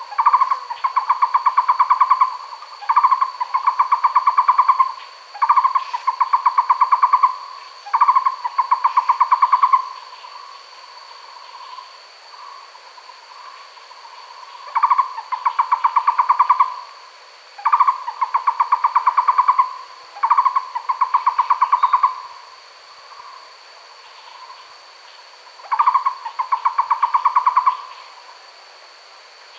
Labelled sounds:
Chinese Barbet (Psilopogon faber)